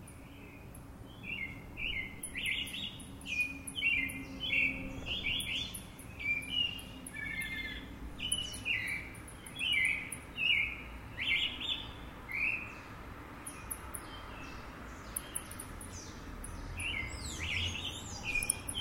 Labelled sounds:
Black-billed Thrush (Turdus ignobilis)
- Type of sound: dawn song